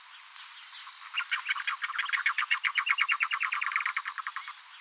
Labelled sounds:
Chotoy Spinetail (Schoeniophylax phryganophilus)
- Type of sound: song
- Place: Altos de Chipión, San Justo, Córdoba, Argentina
- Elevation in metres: 70
- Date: 2023-08-04 18:30